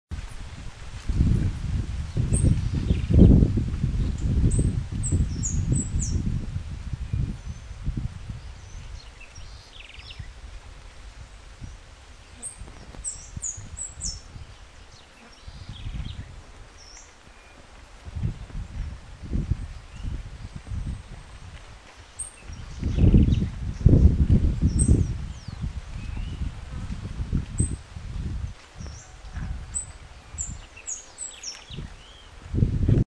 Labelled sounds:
Orange-headed Tanager (Thlypopsis sordida)
- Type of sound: song
- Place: Serraria, Paraiba, Brazil
- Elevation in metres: 380
- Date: 2007-01-01 08:00